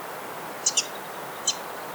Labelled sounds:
Wilson's Warbler (Cardellina pusilla)
- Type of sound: call
- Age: adult
- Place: Ice Cut, North Slope, Alaska, United States
- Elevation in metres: 340
- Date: 2020-06-03 07:00